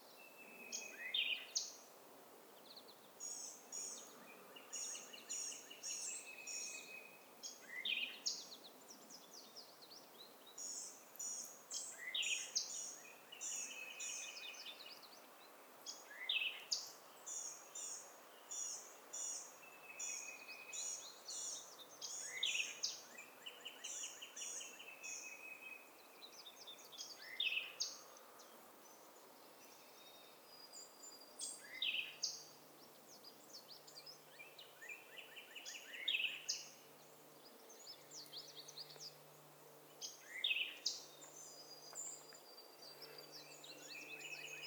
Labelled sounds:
White-eyed Vireo (Vireo griseus)
- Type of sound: song